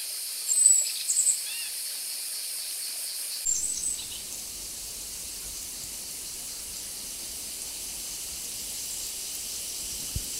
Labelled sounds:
Eyebrowed Jungle Flycatcher (Vauriella gularis)
- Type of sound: song